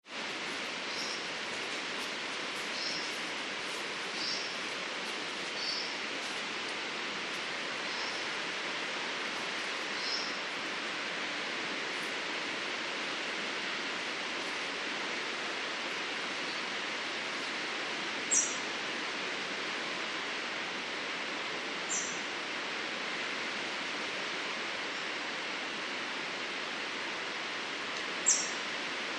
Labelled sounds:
Yellow-bellied Flyrobin (Cryptomicroeca flaviventris)
- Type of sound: call
- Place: Parc Provincial de La Riviere bleue, New Caledonia, France
- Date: 2009-07-01